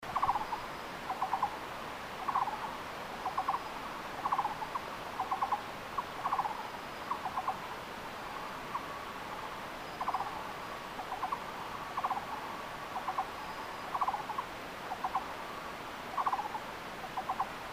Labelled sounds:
Taiwan Barbet (Psilopogon nuchalis)
- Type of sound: song
- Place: Taroko Gorge, Taiwan
- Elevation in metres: 600
- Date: 2009-04-19 12:00